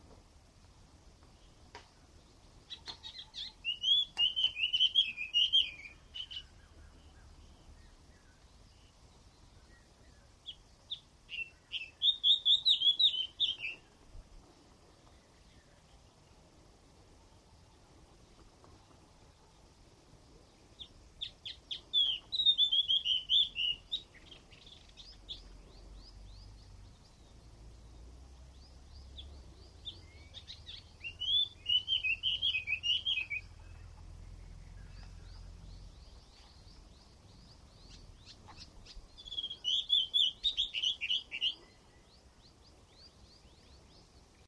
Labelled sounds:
Spiny Babbler (Turdoides nipalensis)
- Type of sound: song